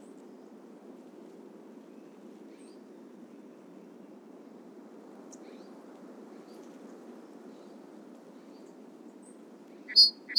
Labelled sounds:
Song Sparrow (Melospiza melodia)
- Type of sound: song